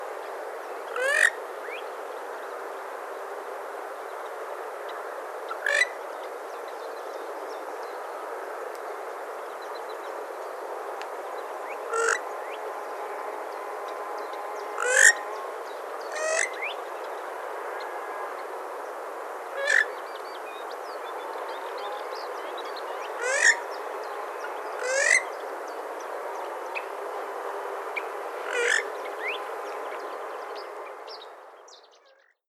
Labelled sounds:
Western Swamphen (Porphyrio porphyrio)
- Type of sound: call
- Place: S´Albufera, Mallorca, Spain
- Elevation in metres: 0
- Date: 2017-03-10 08:30